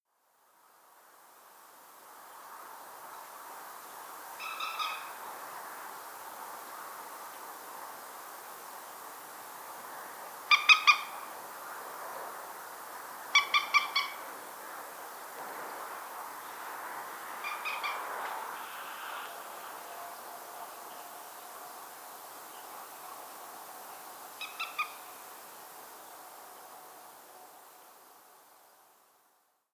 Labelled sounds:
Common Moorhen (Gallinula chloropus)
- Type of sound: flight call, nocturnal flight call
- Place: Arnhem, Arnhem, Gelderland, Netherlands
- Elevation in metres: 10
- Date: 2019-03-22 03:24